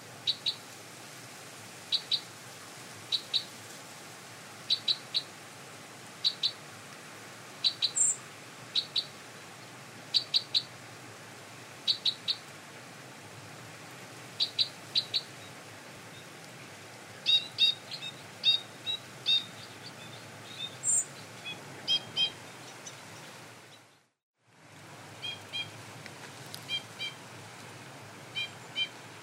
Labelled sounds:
Two-barred Crossbill (Loxia leucoptera)
- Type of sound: call